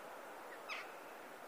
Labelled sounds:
Western Jackdaw (Coloeus monedula)
- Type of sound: call
- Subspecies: spermologus
- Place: IJsselstein, IJsselstein, Utrecht, Netherlands
- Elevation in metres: 0
- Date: 2020-04-28 09:15